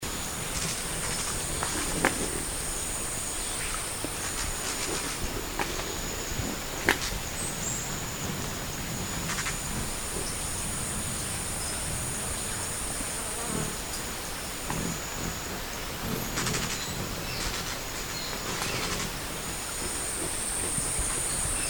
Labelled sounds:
Long-tailed Woodnymph (Thalurania watertonii)
- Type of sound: wing sounds
- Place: Jaqueira Private Reserve, State of Pernambuco, Brazil
- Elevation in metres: 760
- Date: 2008-03-18 14:18
- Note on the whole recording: wing sounds during a chase involving three birds near a stream